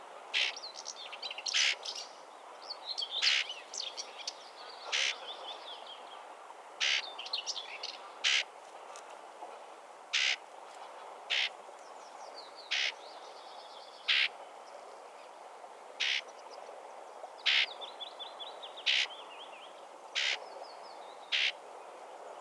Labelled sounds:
Common Whitethroat (Curruca communis)
- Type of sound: alarm call
- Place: Holmögadd, Västerbottens län, Sweden
- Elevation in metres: 0
- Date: 2018-05-19 05:00